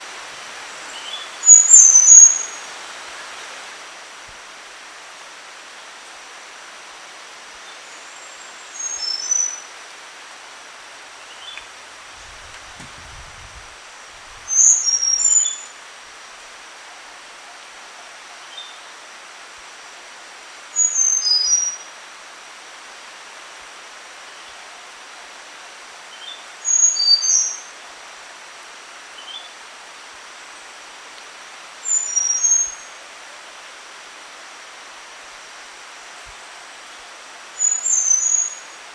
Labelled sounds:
Rufous-chested Flycatcher (Ficedula dumetoria)
- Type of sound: song
- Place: Lochut, Waeng District, Narathiwat, Thailand
- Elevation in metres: 110
- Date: 2022-06-24 09:00